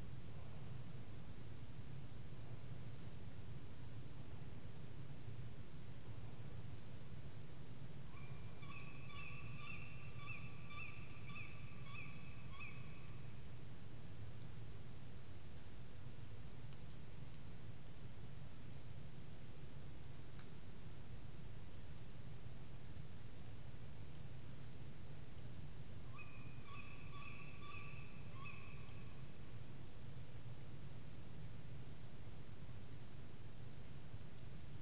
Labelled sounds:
Tawny Owl (Strix aluco)
- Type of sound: call